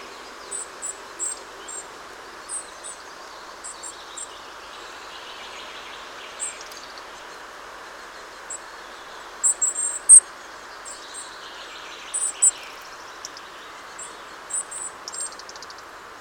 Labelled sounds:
European Robin (Erithacus rubecula)